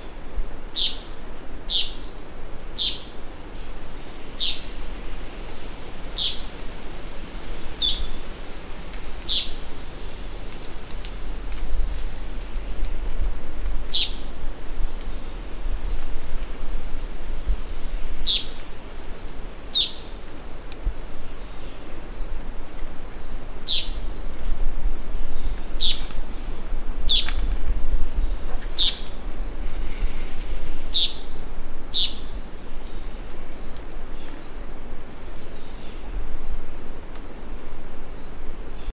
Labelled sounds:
Puerto Rican Tody (Todus mexicanus)